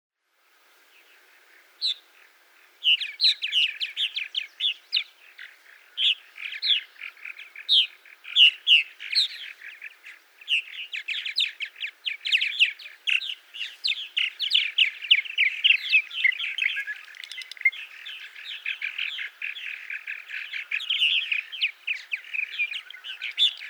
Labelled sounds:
Purple Martin (Progne subis)
- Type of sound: call, flight call
- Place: Montezuma NWR, New York, United States
- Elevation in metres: 120
- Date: 2012-05-12 12:19
- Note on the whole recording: flock around a Purple Martin house